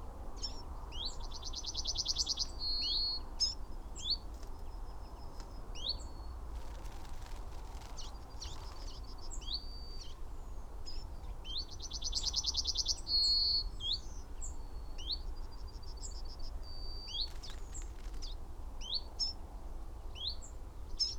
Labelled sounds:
Common Chiffchaff (Phylloscopus collybita)